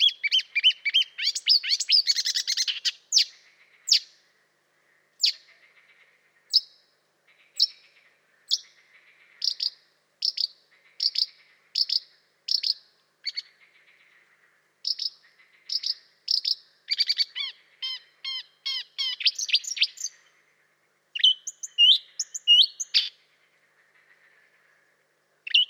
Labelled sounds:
Marsh Warbler (Acrocephalus palustris)
- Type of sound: song